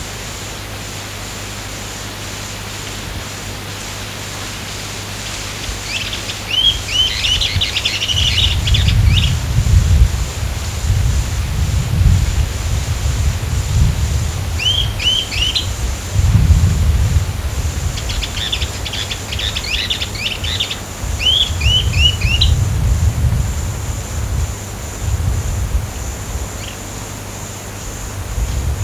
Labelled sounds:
Yungas Tyrannulet (Phyllomyias weedeni)
- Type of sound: song